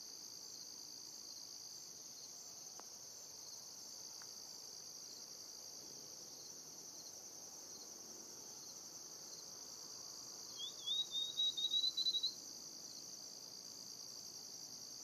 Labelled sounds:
Field Sparrow (Spizella pusilla)
- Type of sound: song